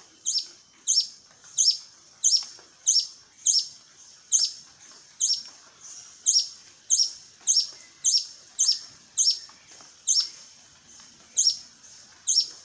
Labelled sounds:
Long-billed Hermit (Phaethornis longirostris)
- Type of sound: song